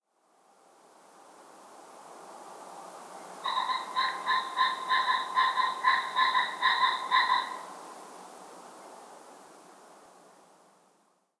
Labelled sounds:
Common Pheasant (Phasianus colchicus)
- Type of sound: flight call, nocturnal flight call, song
- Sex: male
- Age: adult
- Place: Ida Gerhard, Netherlands
- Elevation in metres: 10
- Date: 2022-02-28 23:16